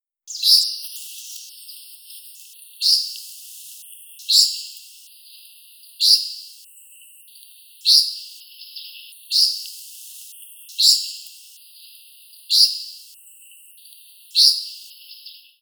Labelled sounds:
Grey-headed Bulbul (Brachypodius priocephalus)
- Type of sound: call
- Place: Vellarimala, Wayanad, Kerala, India
- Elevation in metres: 2000
- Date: 2022-04-23 10:00